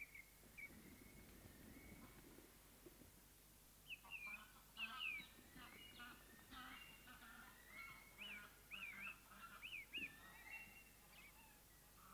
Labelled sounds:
Song Thrush (Turdus philomelos)
- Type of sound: song